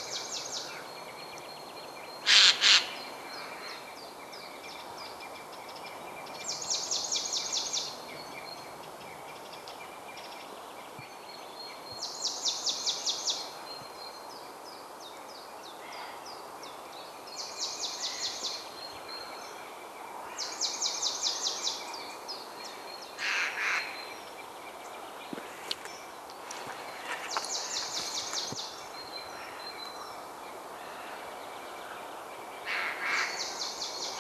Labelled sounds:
Eurasian Jay (Garrulus glandarius)